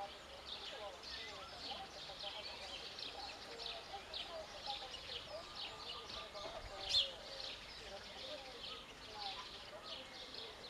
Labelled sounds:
Eurasian Tree Sparrow (Passer montanus)